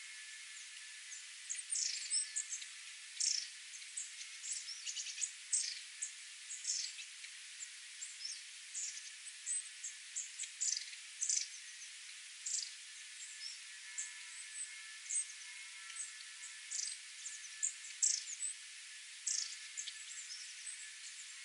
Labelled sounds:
Long-tailed Tit (Aegithalos caudatus)